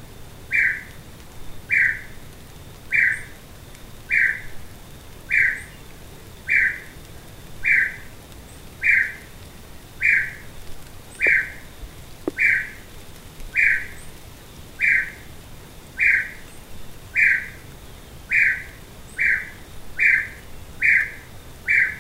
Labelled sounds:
Tawny-breasted Tinamou (Nothocercus julius)
- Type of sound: song